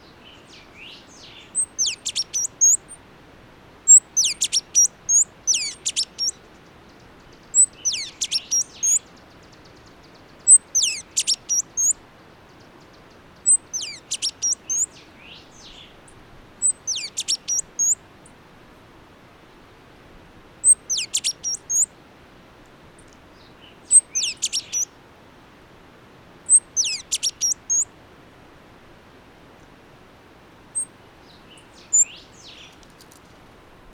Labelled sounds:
Cochabamba Mountain Finch (Poospiza garleppi)